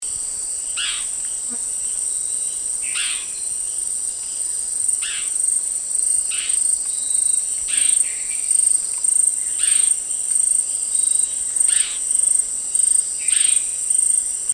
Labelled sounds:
Yellow-browed Antbird (Hypocnemis hypoxantha)
- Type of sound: call
- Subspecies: hypoxantha
- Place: PM Peru Allpahuayo-Mishana reserve, Peru
- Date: 2010-10-11 4:30